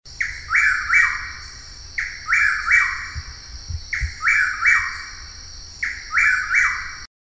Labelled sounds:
Chuck-will's-widow (Antrostomus carolinensis)
- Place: Ramer, Montgomery County, Alabama, United States
- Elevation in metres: 150
- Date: 2018-05-10 19:48
- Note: Edits: normalized. Bird heard calling near road. Bird was not seen